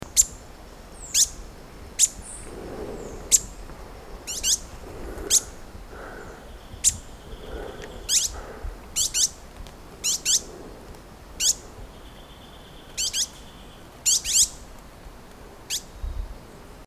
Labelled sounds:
Green-headed Tanager (Tangara seledon)
- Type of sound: call
- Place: Miracatu, São Paulo, Brazil
- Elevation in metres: 480
- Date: 2022-07-10 05:30